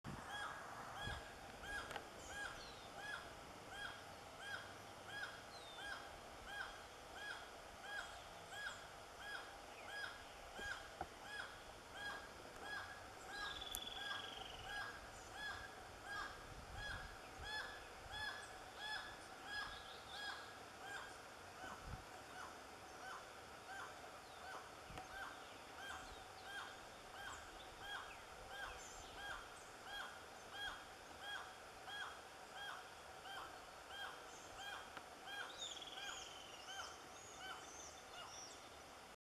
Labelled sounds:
Crimson-rumped Toucanet (Aulacorhynchus haematopygus)
- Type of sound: call
- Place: Libano, Tolima, Colombia
- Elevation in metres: 1700
- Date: 2014-08-03 07:00